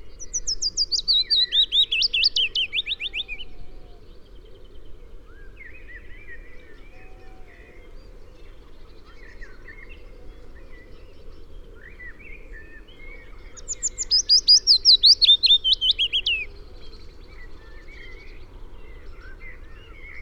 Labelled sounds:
Willow Warbler (Phylloscopus trochilus)
- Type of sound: song